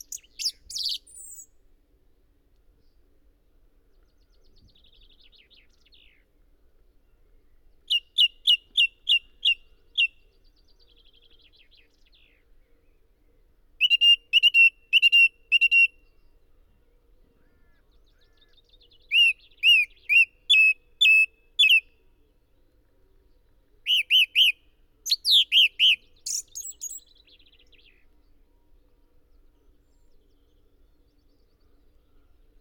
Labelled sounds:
Song Thrush (Turdus philomelos)
- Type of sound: song